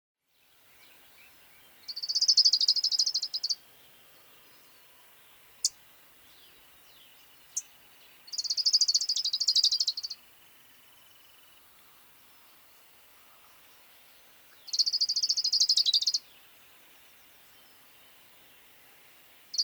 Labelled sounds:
Orange-crowned Warbler (Leiothlypis celata)
- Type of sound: call, song
- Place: Monument Rd and nearby trails, Tijuana River Valley, San Diego, California, United States
- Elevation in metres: 10
- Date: 2021-04-06 06:33
- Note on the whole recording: mostly song, called twice